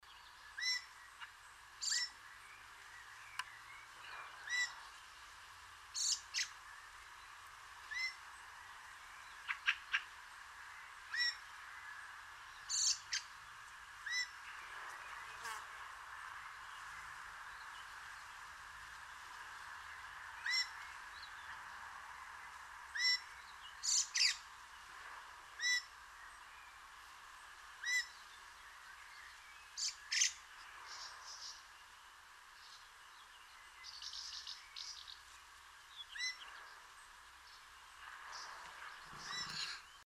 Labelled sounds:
Fieldfare (Turdus pilaris)
- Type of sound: begging call, call
- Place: Mammendorf, Oberbayern, Bayern, Germany
- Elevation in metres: 550
- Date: 2017-06-10 11:00
- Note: Calls from inside a bush, by a small lake. Editing: High-pass filter, cutoff frequency 1kHz, some amplification. Equipment: Olympus WS-822 digital recorder with Wildtronics Mono amplified parabolic microphone